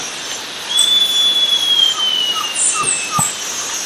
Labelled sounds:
Sharpbill (Oxyruncus cristatus)
- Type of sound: song
- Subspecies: cristatus
- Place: Antonina, Parana Pousada Vila Flor Sede Orninthos, Brazil
- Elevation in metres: 120
- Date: 2019-04-18 11:13